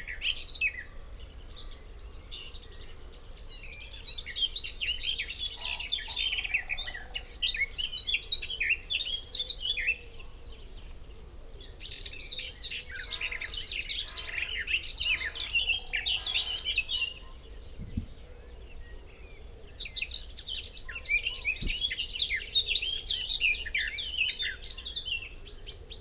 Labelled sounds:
Garden Warbler (Sylvia borin)
- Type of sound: song